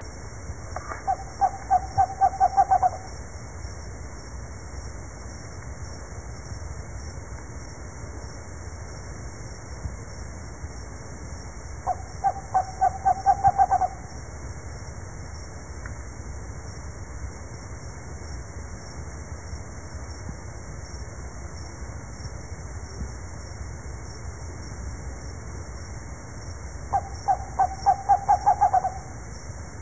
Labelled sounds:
Western Screech Owl (Megascops kennicottii)
- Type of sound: song